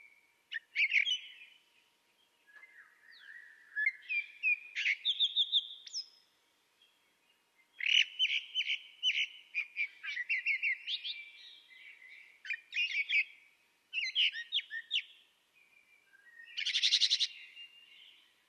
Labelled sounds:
Chinese Blackbird (Turdus mandarinus)
- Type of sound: song